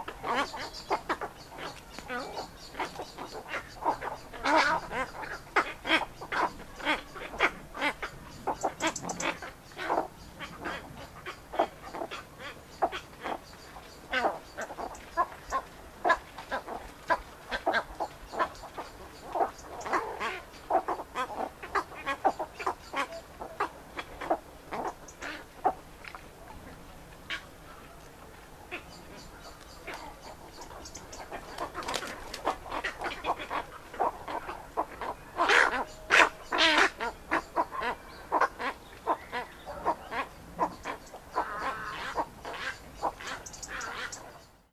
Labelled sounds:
Western Cattle Egret (Bubulcus ibis)
- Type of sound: call